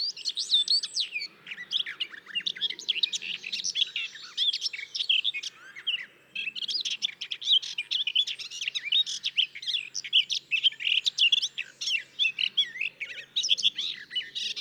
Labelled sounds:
Garden Warbler (Sylvia borin)
- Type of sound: song